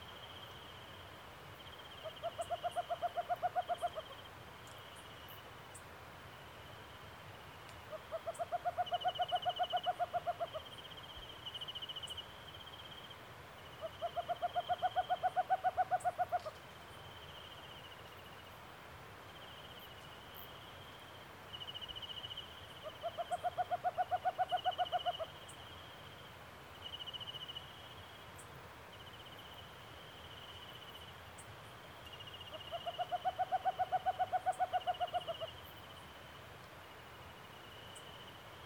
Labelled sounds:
Koepcke's Screech Owl (Megascops koepckeae)
- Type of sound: song